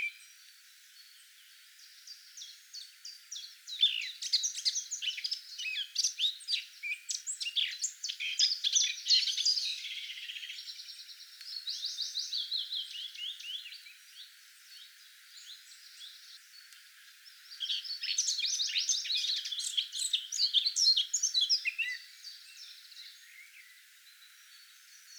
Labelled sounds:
Eurasian Blackcap (Sylvia atricapilla)
- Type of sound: song